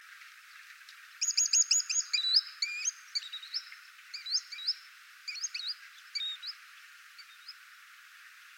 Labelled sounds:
Green Sandpiper (Tringa ochropus)
- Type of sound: call, flight call
- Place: La janda, Barbate, Spain
- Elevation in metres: 100
- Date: 2017-09-30 10:00
- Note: Zoom H5 and Telinga stereo